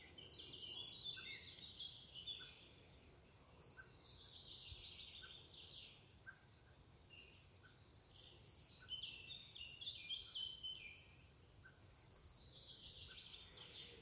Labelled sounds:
Common Blackbird (Turdus merula)
- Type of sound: call